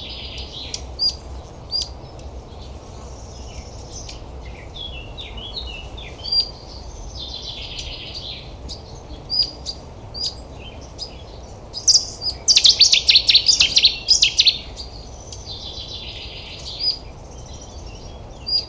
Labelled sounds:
Collared Flycatcher (Ficedula albicollis)
- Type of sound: call